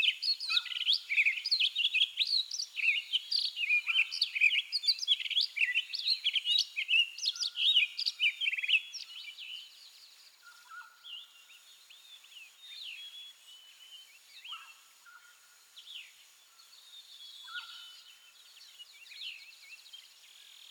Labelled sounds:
Townsend's Solitaire (Myadestes townsendi)
- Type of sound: song